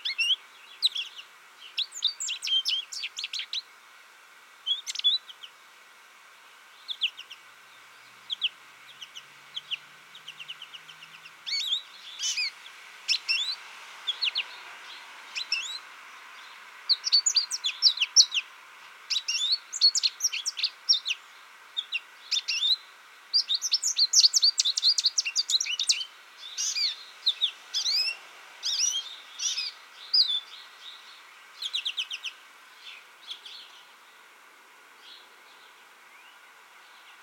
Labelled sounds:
American Goldfinch (Spinus tristis)
- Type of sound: song